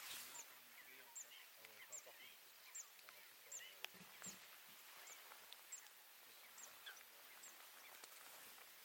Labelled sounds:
Zitting Cisticola (Cisticola juncidis)
- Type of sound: song
- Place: Camargue Natural Regional Park (near Arles), Bouches-du-Rhône, Provence-Alpes-Côte d'Azur, France
- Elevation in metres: 0
- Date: 2019-04-07 12:00